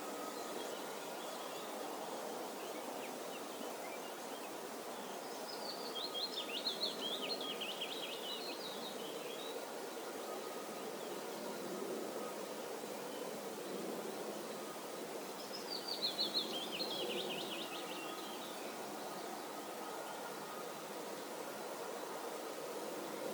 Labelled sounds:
Eurasian Blackcap (Sylvia atricapilla)